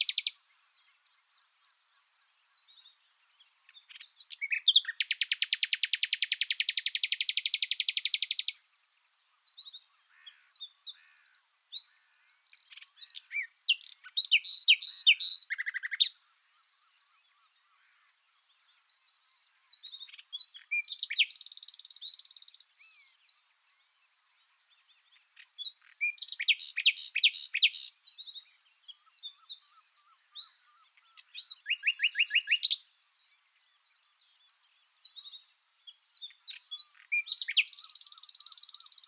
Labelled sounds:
Common Nightingale (Luscinia megarhynchos)
- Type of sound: song